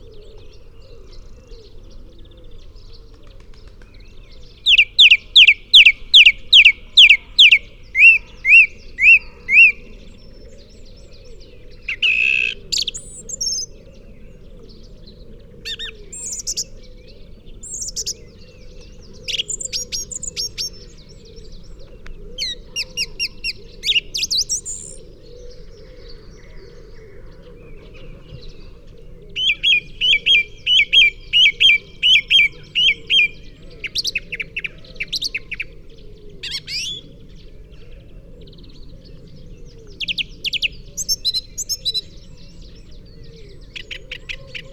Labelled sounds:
Song Thrush (Turdus philomelos)
- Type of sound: song